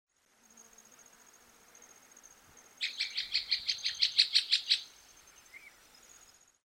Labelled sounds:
Dot-fronted Woodpecker (Veniliornis frontalis)
- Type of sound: call
- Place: Serrania de Acambuco (camino al Pozo Tuyunti), Tartagal, Salta, Argentina